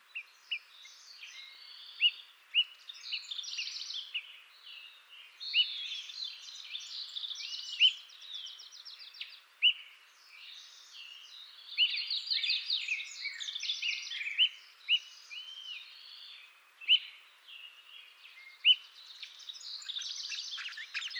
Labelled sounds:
Greater Pewee (Contopus pertinax)
- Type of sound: call